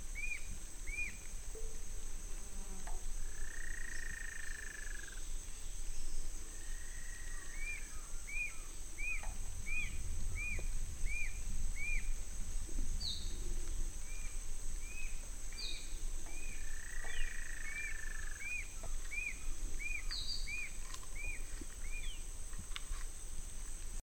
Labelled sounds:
Sclater's Antwren (Myrmotherula sclateri)
- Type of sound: song